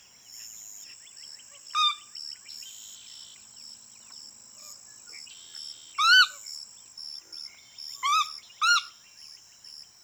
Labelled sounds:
Sora (Porzana carolina)
- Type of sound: call